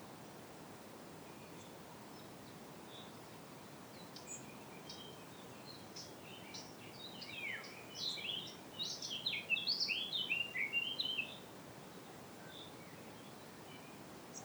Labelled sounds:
Spotted Flycatcher (Muscicapa striata)